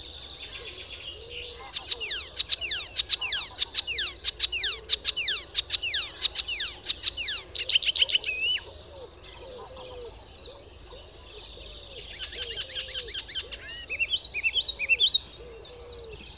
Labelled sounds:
Icterine Warbler (Hippolais icterina)
- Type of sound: song